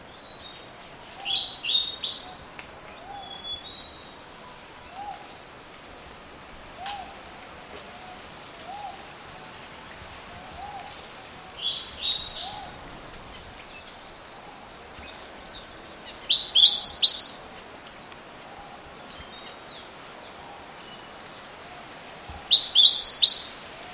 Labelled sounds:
Citrine Canary-flycatcher (Culicicapa helianthea)
- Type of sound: song
- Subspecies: helianthea
- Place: Gunung Mahawu, Minahasa, North Sulawesi, Indonesia
- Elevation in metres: 1300
- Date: 2013-09-25 08:00